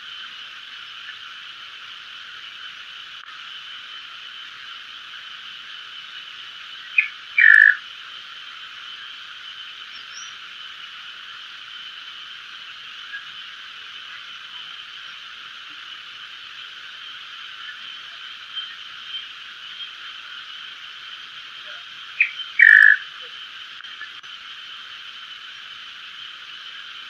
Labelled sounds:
Slaty-headed Tody-Flycatcher (Poecilotriccus sylvia)
- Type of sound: song